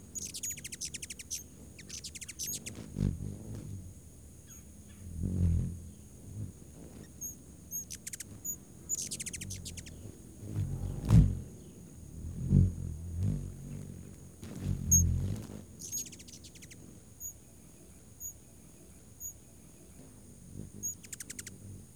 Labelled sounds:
Ruby-throated Hummingbird (Archilochus colubris)
- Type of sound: call
- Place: Starthistle Farm, Grimes County, Texas, United States
- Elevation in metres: 80
- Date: 1993-09-01 09:00
- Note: These hummingbirds were fighting for a place at a feeder. Habitat was hardwood upland. Equipment was Sony Walkman DAT recorder and a Audio Technica AT 815A microphone. The original recording is now archived at the Dudley T. Dougherty Natural Sounds Collection at Normanna, Texas